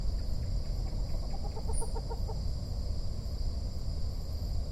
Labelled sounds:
Pacific Screech Owl (Megascops cooperi)
- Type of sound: song
- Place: Puerto Arista, Chiapas, Mexico
- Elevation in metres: 9
- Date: 2010-07-16 20:46